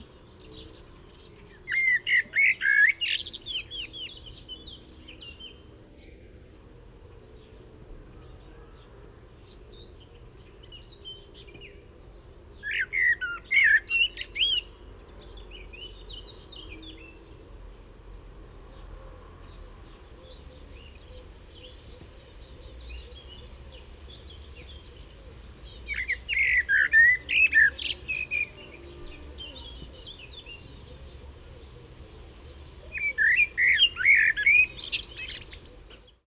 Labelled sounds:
Common Blackbird (Turdus merula)
- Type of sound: song